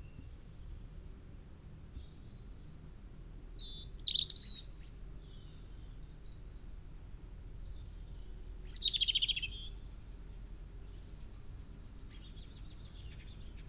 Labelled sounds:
European Robin (Erithacus rubecula)
- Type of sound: song